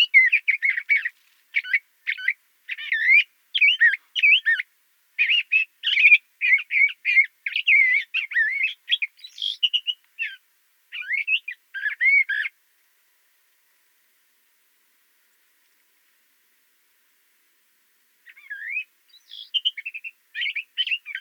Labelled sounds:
LeConte's Thrasher (Toxostoma lecontei)
- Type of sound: song